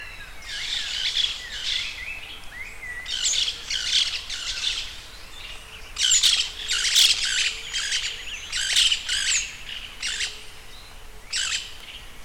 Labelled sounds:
Boat-billed Flycatcher (Megarynchus pitangua)
- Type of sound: call
- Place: Pluma Hidalgo, Oaxaca, Mexico
- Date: 2001-03-14 07:30
- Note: ID certainty 100%. (Archiv. tape 122 side A track 44 seq. A)